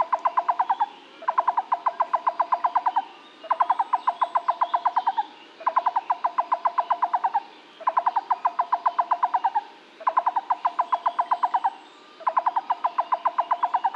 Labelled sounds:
Chinese Barbet (Psilopogon faber)
- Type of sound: song